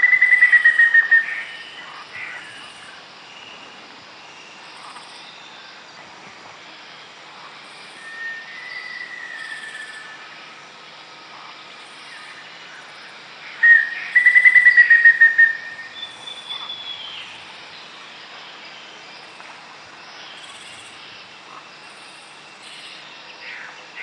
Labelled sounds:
Black-faced Antthrush (Formicarius analis)
- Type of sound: song